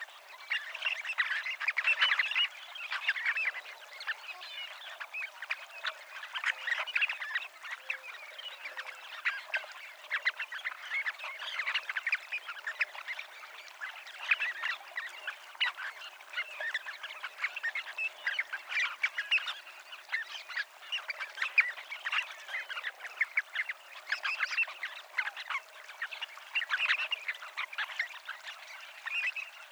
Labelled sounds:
Dunlin (Calidris alpina)
- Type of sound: call